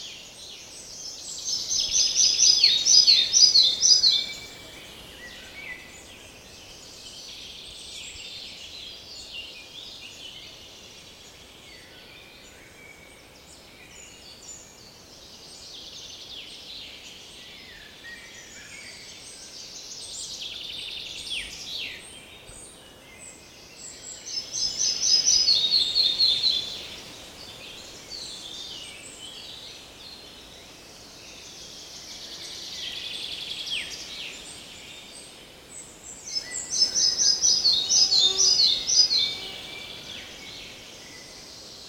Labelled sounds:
Red-breasted Flycatcher (Ficedula parva)
- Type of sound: song
- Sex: male
- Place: Gmina Leszno (near Roztoka), warszawski zachodni, mazowieckie, Poland
- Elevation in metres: 80
- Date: 2017-05-28 07:30